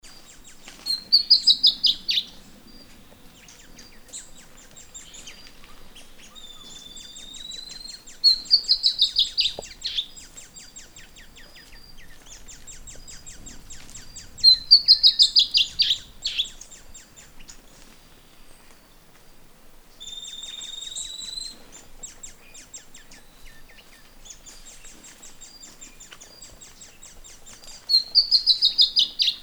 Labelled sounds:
Bertoni's Antbird (Drymophila rubricollis)
- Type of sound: canto
- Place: Núcleo Caboclos - PETAR, Apiai-SP, São Paulo, Brazil
- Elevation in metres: 830
- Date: 2017-03-23 08:40